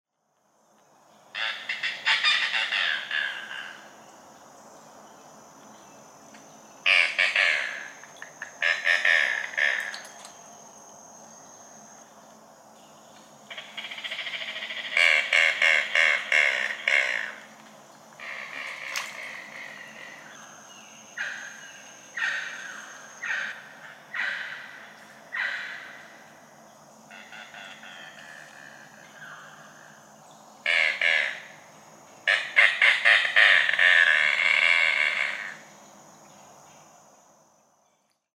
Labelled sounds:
Anhinga (Anhinga anhinga)
- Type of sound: call
- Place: Naples, Collier County, Florida, United States
- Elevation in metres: 10
- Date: 2017-12-23 09:30
- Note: Recorded along the boardwalk at Corkscrew Swamp Sanctuary with the Anhinga 40 feet or so away perched 6' or so above the water as it dried it's feathers